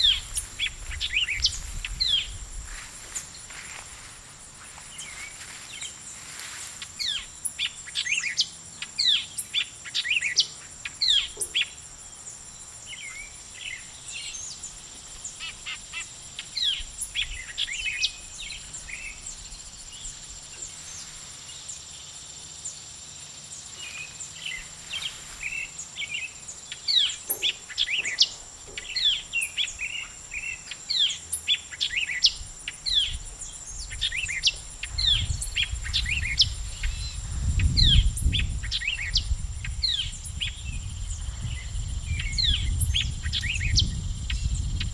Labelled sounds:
White-eyed Vireo (Vireo griseus)
- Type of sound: song